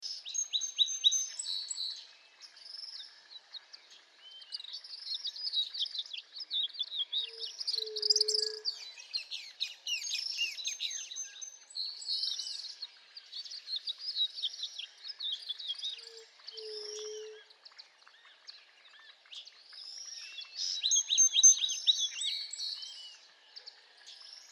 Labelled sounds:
Song Sparrow (Melospiza melodia)
- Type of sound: song
- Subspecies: fallax
- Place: Los Hornos, Cajeme, Sonora, Mexico
- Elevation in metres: 50
- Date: 2019-04-30 05:24
- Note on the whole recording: fallax; singing from low in a shrub outside a tall, dense bed of cattails